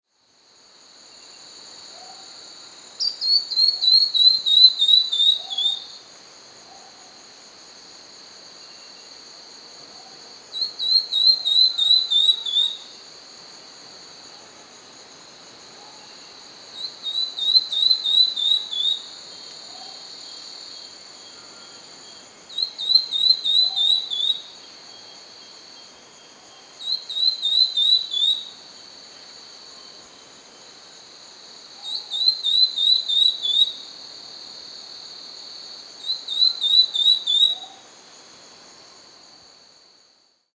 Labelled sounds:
Dusky Leaftosser (Sclerurus obscurior)
- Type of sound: song
- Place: Mont Itoupé, French Guiana
- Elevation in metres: 850
- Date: 2010-10-03